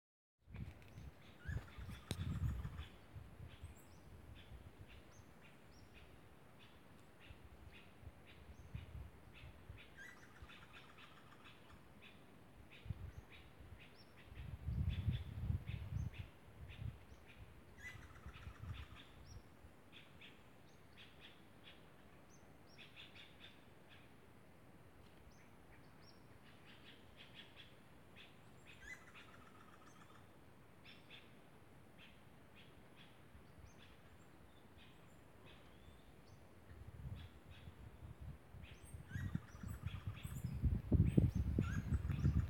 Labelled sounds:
Rufous-headed Woodpecker (Celeus spectabilis)
- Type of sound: song
- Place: Piamonte, Cauca, Colombia
- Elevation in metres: 300
- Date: 2018-04-13 07:30